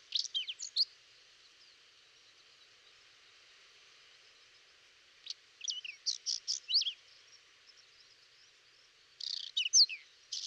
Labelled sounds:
Whinchat (Saxicola rubetra)
- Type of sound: song